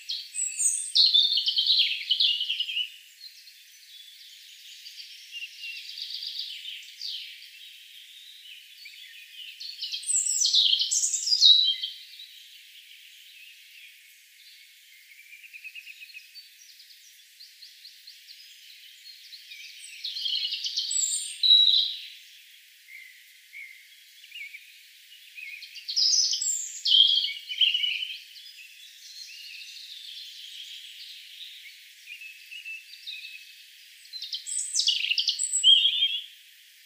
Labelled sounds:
European Robin (Erithacus rubecula)
- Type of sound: song